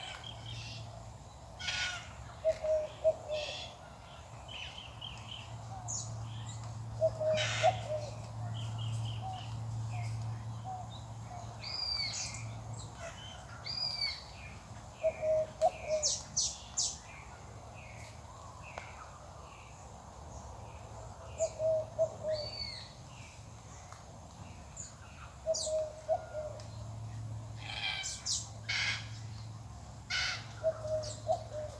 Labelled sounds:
Red-tailed Black Cockatoo (Calyptorhynchus banksii)
- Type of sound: call